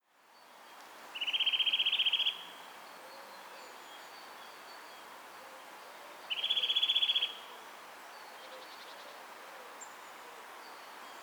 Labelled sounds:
Eurasian Nuthatch (Sitta europaea)
- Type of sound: song
- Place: Ballan-Miré, Indre-et-Loire, Centre, France
- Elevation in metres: 90
- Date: 2016-01-01 12:00